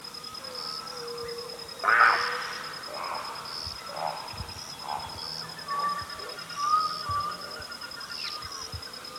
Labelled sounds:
Cocoi Heron (Ardea cocoi)
- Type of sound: call
- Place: Pantanal, Pixaim area, Mato Grosso, Brazil
- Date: 2005-07-30 06:00
- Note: ID certainty 100%. (Archiv. tape 377 side B track 41 seq. A)